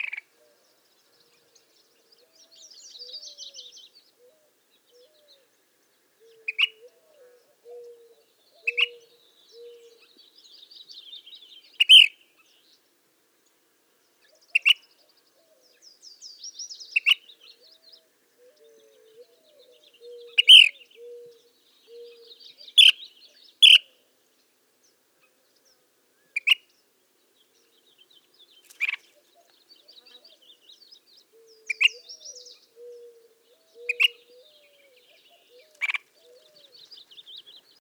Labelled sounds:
Ash-throated Flycatcher (Myiarchus cinerascens)
- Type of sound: call